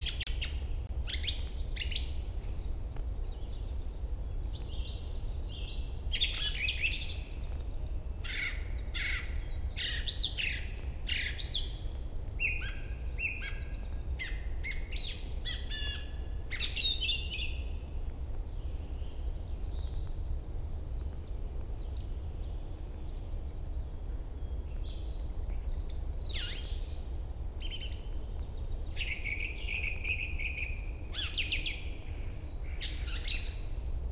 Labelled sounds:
Song Thrush (Turdus philomelos)
- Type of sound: song
- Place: Dahme-Spreewald (near Heidesee), Brandenburg, Germany
- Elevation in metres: 60
- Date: 2014-04-17 08:55